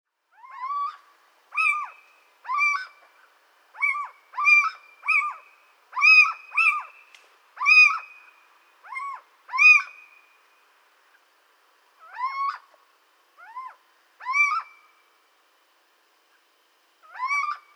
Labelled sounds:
Little Owl (Athene noctua)
- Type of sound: song
- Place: Beire-le-Châtel, Côte-d'Or, Bourgogne Franche-Comté, France
- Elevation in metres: 240
- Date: 2007-03-17 22:00